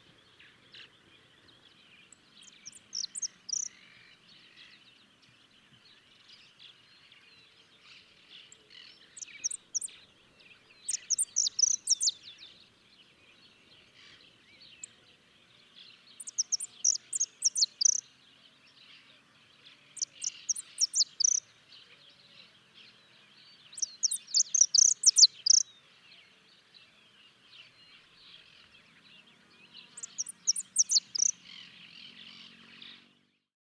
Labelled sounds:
Saffron Finch (Sicalis flaveola)
- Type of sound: song